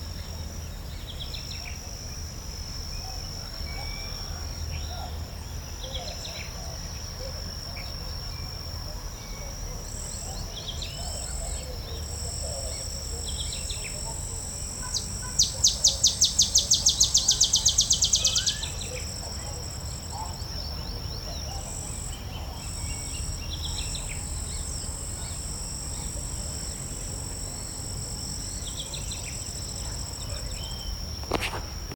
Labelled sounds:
Olive Sparrow (Arremonops rufivirgatus)
- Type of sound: song